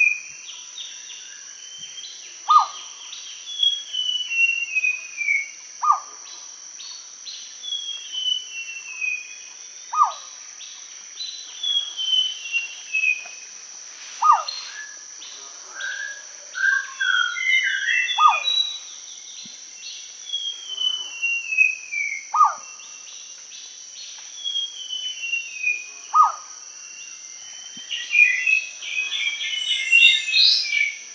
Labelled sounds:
Malayan Banded Pitta (Hydrornis irena)
- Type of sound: call